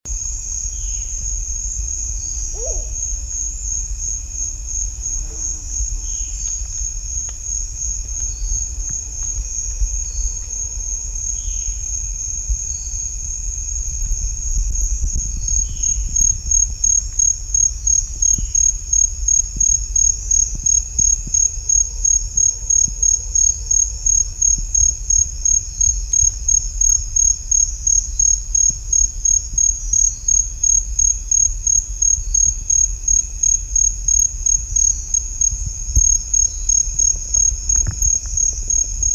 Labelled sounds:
Black-and-white Owl (Strix nigrolineata)
- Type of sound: call
- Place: Manabí: Reserva Lalo Loor, stream, Ecuador
- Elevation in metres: 75
- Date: 2023-10-23 18:25